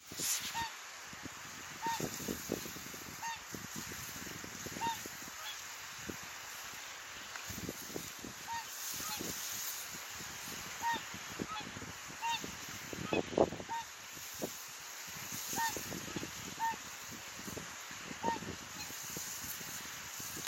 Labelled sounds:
Whooper Swan (Cygnus cygnus)
- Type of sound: call
- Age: adult
- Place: Sainte-Marie-du-Lac-Nuisement, Marne, Grand Est, France
- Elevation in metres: 130
- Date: 2020-01-12 10:00